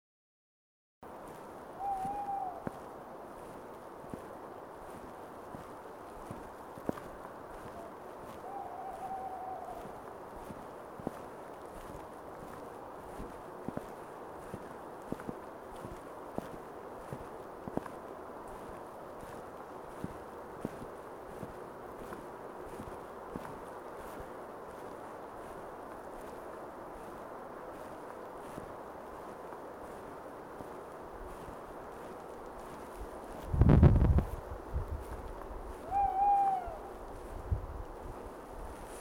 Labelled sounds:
Tawny Owl (Strix aluco)
- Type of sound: song
- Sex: male
- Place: Poznań, Poznań, wielkopolskie, Poland
- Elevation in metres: 60
- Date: 2020-01-14 21:00
- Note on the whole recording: 00:00, 00:08, 00:35, 00:41, 00:78, 00:123